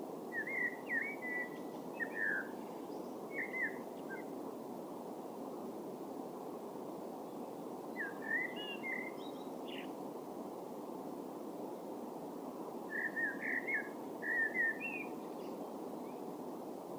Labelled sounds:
Common Blackbird (Turdus merula)
- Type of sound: song